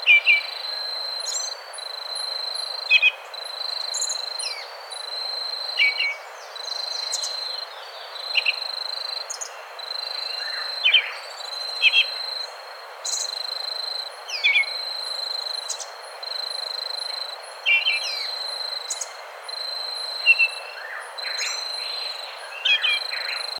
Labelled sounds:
Black-hooded Thrush (Turdus olivater)
- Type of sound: song